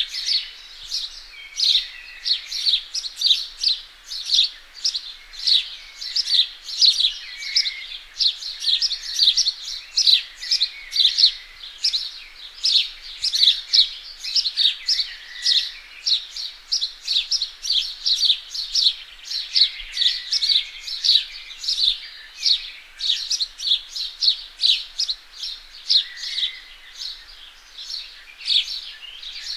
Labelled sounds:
House Sparrow (Passer domesticus)
- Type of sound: call